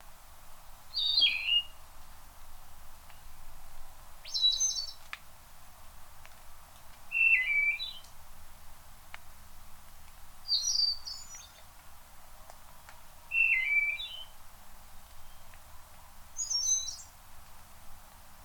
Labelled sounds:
Ruddy-capped Nightingale-Thrush (Catharus frantzii)
- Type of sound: song
- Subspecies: chiapensis
- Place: San Cristobal de las Casas, San Cristóbal de las Casas, Chiapas, Mexico
- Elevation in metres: 2700
- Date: 2007-06-17 10:30